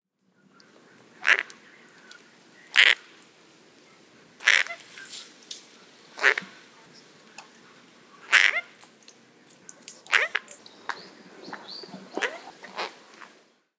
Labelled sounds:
Gang-gang Cockatoo (Callocephalon fimbriatum)
- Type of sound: call
- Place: Barren Grounds, New South Wales, Australia
- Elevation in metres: 600
- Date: 2017-07-17 10:00
- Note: Soft calls from a pair feeding